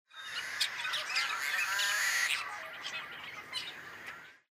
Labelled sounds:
Tricolored Blackbird (Agelaius tricolor)
- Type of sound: song
- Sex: male
- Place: Jacumba Hot Springs, pond and marsh, San Diego County, California, United States
- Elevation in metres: 850
- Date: 2015-04-27 08:17
- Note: one song in colony, probably all background calls are Tricolored but a few Red-winged blackbirds are present in dense colony